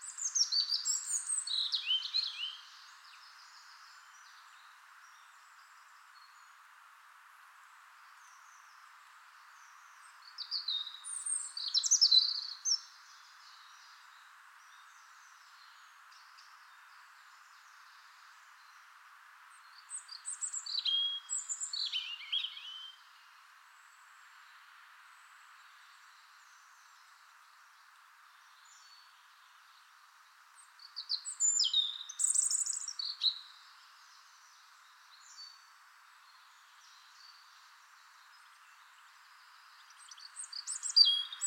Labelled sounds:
European Robin (Erithacus rubecula)
- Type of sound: song